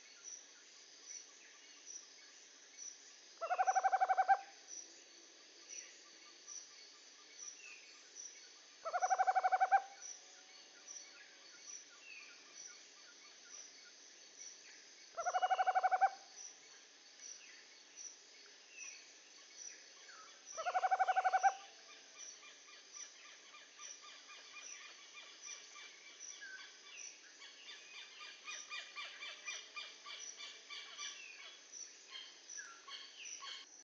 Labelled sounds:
Tropical Screech Owl (Megascops choliba)
- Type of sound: song